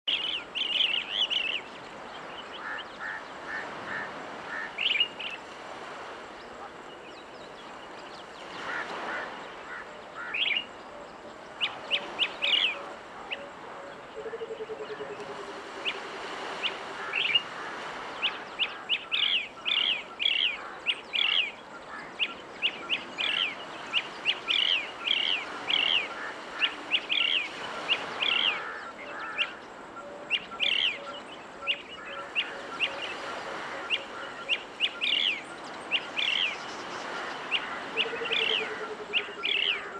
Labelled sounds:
White-throated Bee-eater (Merops albicollis)
- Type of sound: call
- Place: Watamu, Turtle Bay, Coastal Bush and gardens, Kenya
- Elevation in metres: 10
- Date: 2020-03-02 08:05